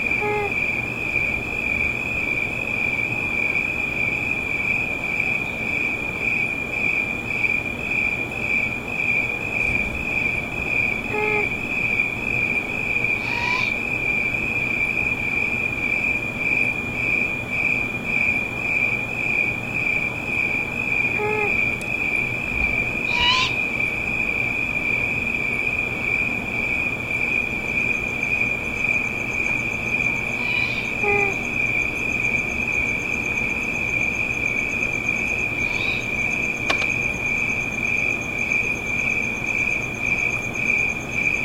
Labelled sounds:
Great Horned Owl (Bubo virginianus)
- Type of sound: begging call